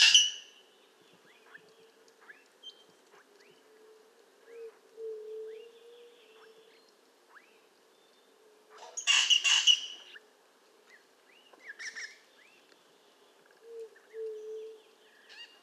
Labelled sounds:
Mexican Cacique (Cassiculus melanicterus)
- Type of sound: call